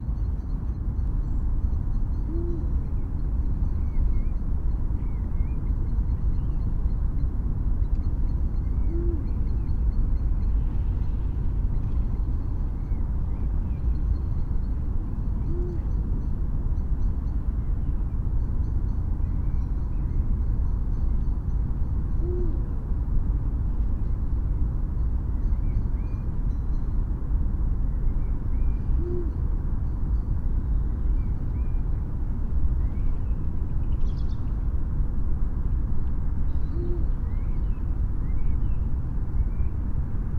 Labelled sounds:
Eurasian Eagle-Owl (Bubo bubo)
- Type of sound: song
- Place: Hjörthagen, Sweden
- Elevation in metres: 20
- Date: 2012-03-21
- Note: Male bird displaying at dusk from stand of mature oak trees, local Blackbirds going nuts all evening